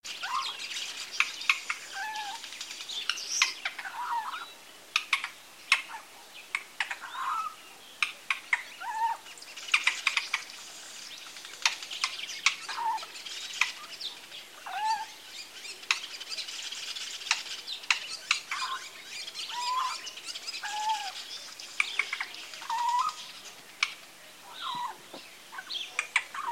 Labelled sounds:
Grey-headed Bushshrike (Malaconotus blanchoti)
- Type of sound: call
- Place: Port Alfred (near Bathurst), Western District, Eastern Cape, South Africa
- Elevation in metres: 70
- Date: 2015-05-28 10:00
- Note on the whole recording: Aggressive territorial call